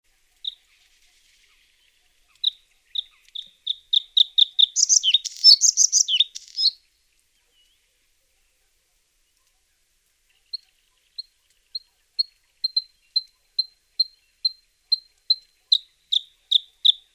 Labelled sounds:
Bluethroat (Luscinia svecica)
- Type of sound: song
- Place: Gmina Puchaczów (near Nadrybie-Wieś), łęczyński, lubelskie, Poland
- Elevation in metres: 170
- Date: 2015-04-04 19:00